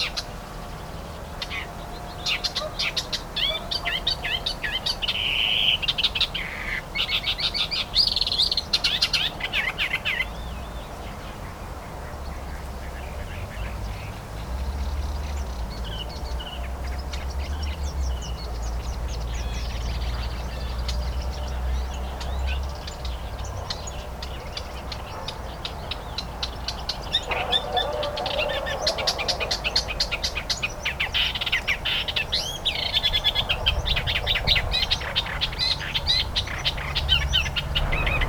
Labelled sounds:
Thick-billed Warbler (Arundinax aedon)
- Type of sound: song